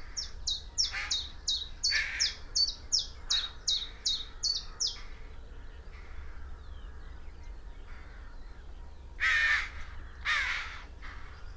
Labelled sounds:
Carrion Crow (Corvus corone)